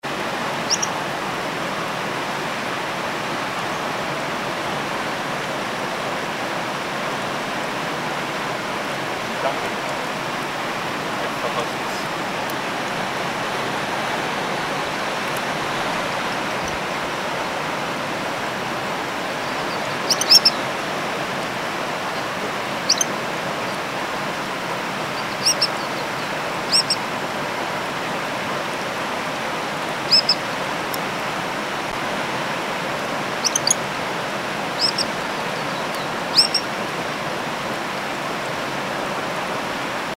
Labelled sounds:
Rock Pratincole (Glareola nuchalis)
- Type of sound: call
- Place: Mana Bridge, Korup National Park, Cameroon
- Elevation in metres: 100
- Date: 2012-03-30
- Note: Two birds on the rocks underneath Mana Bridge